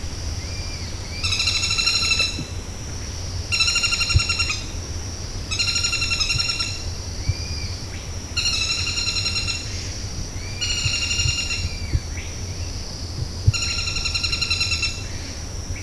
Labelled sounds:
Buff-spotted Flameback (Chrysocolaptes lucidus)
- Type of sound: call, song
- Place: Paranas, Samar, Eastern Visayas, Philippines
- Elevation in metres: 140
- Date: 2016-08-07 10:00